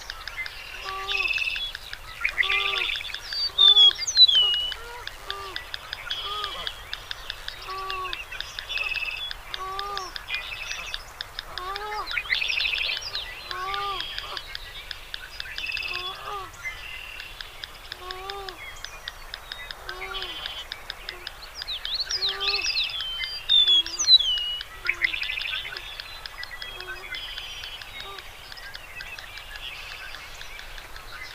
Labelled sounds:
Yellow Rail (Coturnicops noveboracensis)
- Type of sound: song